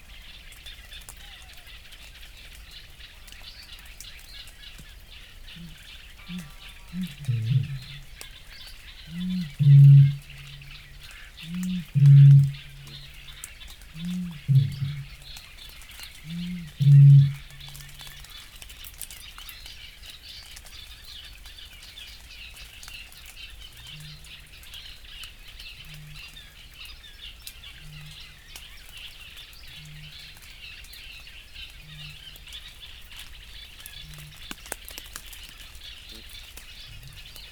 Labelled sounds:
Eurasian Bittern (Botaurus stellaris)
- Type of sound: song